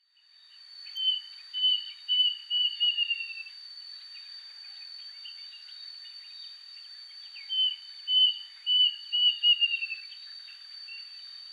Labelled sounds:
Plaintive Cuckoo (Cacomantis merulinus)
- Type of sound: song
- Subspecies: querulus
- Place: Ban Sangwey, Vientiane, Vientiane Prefecture, Laos
- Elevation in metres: 170
- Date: 2021-05-01 08:30